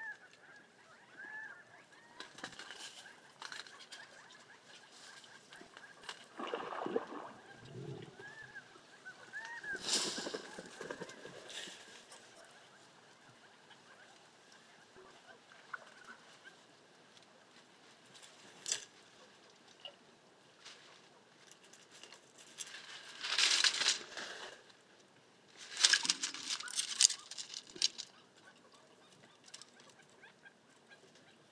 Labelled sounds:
Pied-billed Grebe (Podilymbus podiceps)